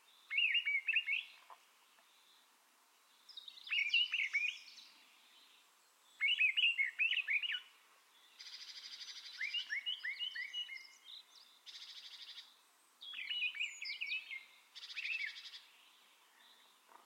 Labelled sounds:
Mistle Thrush (Turdus viscivorus)
- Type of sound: song